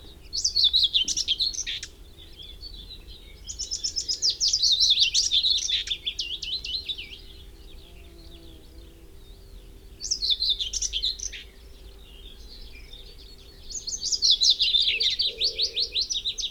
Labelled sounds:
Common Whitethroat (Curruca communis)
- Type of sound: song